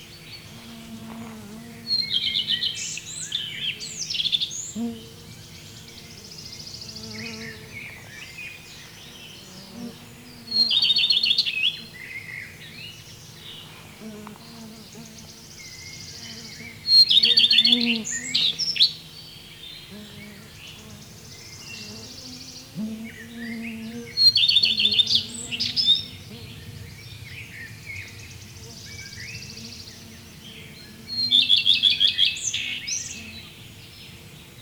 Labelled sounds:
Common Redstart (Phoenicurus phoenicurus)
- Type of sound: song